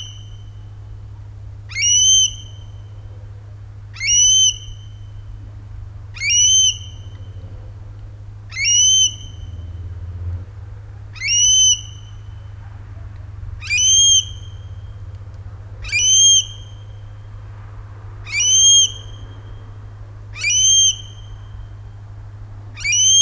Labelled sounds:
Eurasian Stone-curlew (Burhinus oedicnemus)
- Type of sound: call